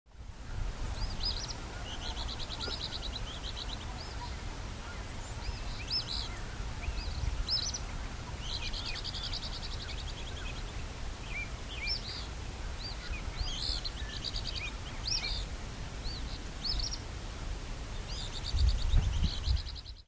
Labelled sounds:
Eastern Phoebe (Sayornis phoebe)
- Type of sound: song
- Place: Magic Ridge Bird Sanctuary, Calhoun Co. TX, United States
- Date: 2010-11-22